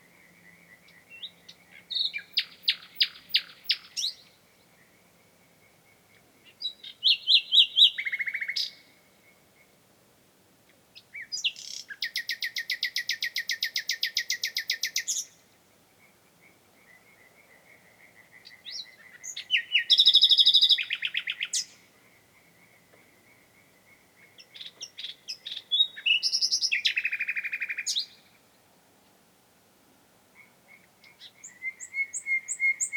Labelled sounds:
Common Nightingale (Luscinia megarhynchos)
- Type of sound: song